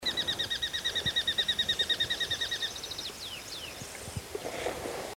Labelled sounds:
Paramillo Tapaculo (Scytalopus canus)
- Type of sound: song
- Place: Antioquia: Páramo de Frontino camp 1, Colombia
- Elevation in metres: 3400
- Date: 2004-08-12 6:35
- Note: Tape ref. B 540